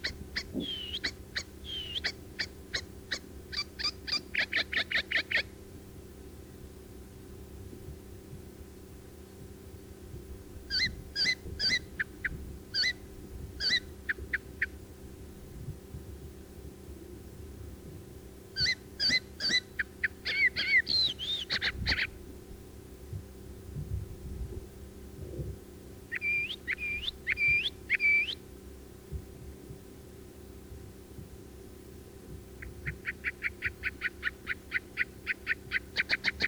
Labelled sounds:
Icterine Warbler (Hippolais icterina)